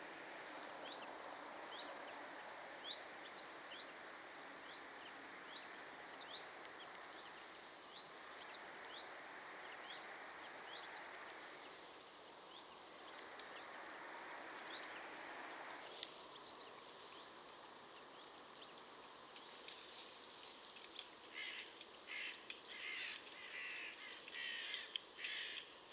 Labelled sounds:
Western Yellow Wagtail (Motacilla flava)
- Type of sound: flight call